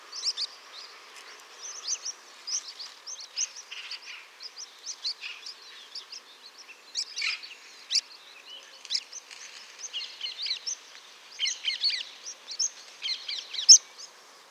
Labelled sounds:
Water Pipit (Anthus spinoletta)
- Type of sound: flight call
- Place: Dampierre-en-Yvelines, Yvelines, Île-de-France, France
- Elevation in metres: 100
- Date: 2020-01-25 09:00